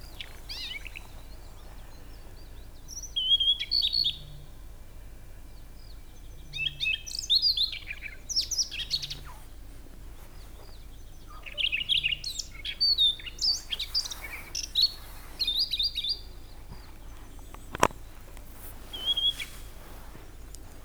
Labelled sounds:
Siberian Rubythroat (Calliope calliope)
- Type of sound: song